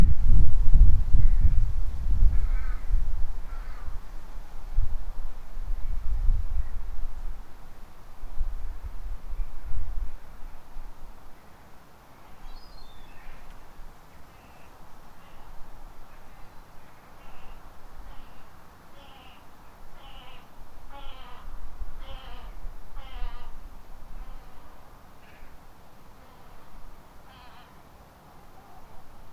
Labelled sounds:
Little Egret (Egretta garzetta)
- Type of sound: alarm call, flight call
- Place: Clevedon, North Somerset, England, United Kingdom
- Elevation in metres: 10
- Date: 2020-09-27 07:02
- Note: Overnight recording on Olympus LS-P1. 29 minutes after 1st light, 4 minutes before sunrise